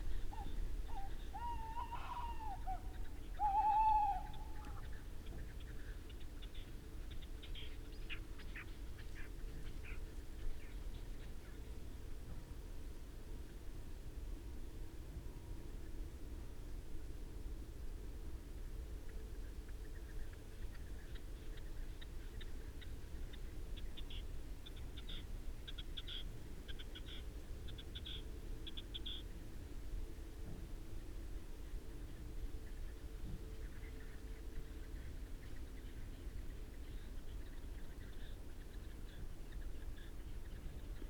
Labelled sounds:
Tawny Owl (Strix aluco)
- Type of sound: call
- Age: adult
- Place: Ryedale District, (near Helperthorpe), North Yorkshire, England, United Kingdom
- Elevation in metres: 90
- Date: 2020-09-29 06:07
- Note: Tawny owl call ... dpa 4060s in parabolic to MixPre3 ... not edited ... background noise ... some handling noise